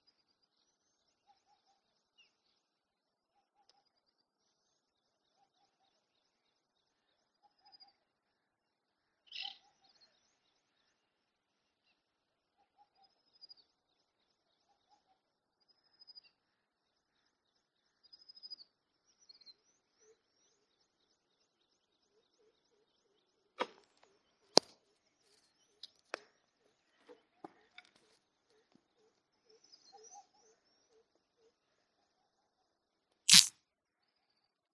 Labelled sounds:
Indian Bush Lark (Mirafra erythroptera)